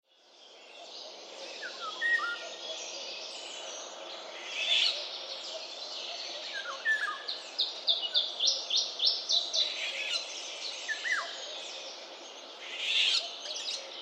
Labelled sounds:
Eurasian Golden Oriole (Oriolus oriolus)
- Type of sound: song
- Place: Ribeiras do Támega, Tamaguelos, Oímbra, Galicia, Spain
- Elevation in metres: 360
- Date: 2022-05-14 08:00
- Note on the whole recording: Singing in the poplar groves in the riverside